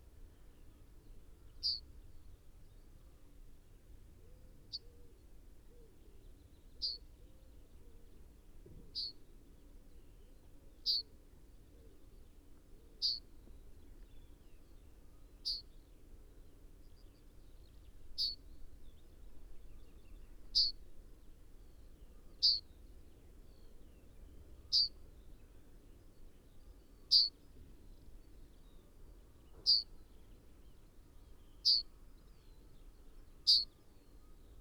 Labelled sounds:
Yellowhammer (Emberiza citrinella)
- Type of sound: call